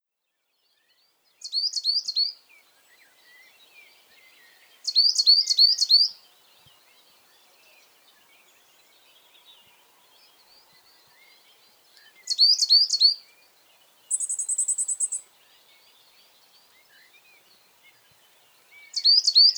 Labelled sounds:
Coal Tit (Periparus ater)
- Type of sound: song
- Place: Montagna dei Fiori, TE, Italy
- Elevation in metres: 1100
- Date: 2019-05-25 11:00